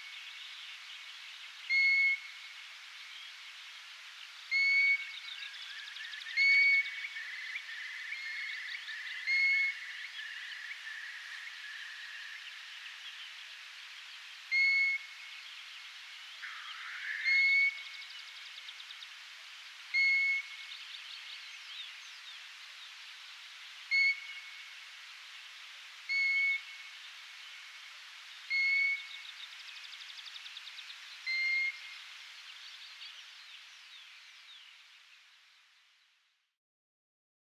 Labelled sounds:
European Golden Plover (Pluvialis apricaria)
- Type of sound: alarm call